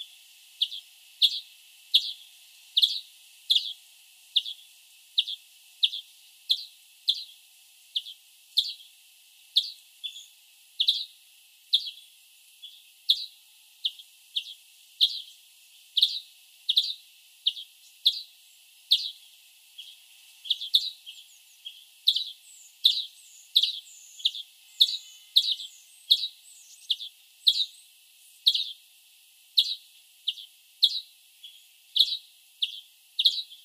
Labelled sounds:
European Greenfinch (Chloris chloris)